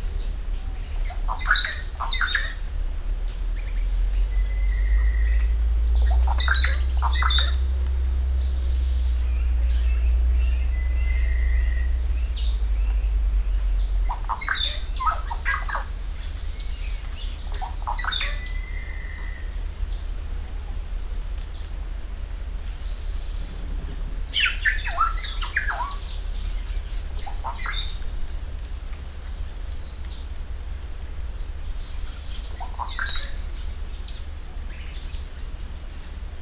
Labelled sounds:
Yellow-rumped Cacique (Cacicus cela)
- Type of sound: song